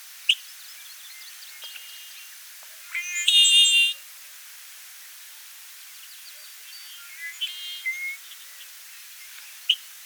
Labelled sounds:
Red-winged Blackbird (Agelaius phoeniceus)
- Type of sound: call
- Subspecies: gubernator
- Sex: male
- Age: adult
- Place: Erongarícuaro, Michoacán, Mexico
- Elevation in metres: 2000
- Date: 2020-07-11 07:30